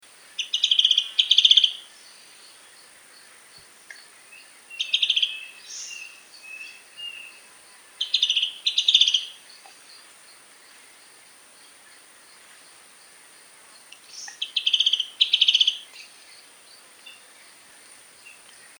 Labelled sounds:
Black-capped Apalis (Apalis nigriceps)
- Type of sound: song
- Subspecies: nigriceps
- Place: Atewa Forest, Ghana
- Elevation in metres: 800
- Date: 2016-04-16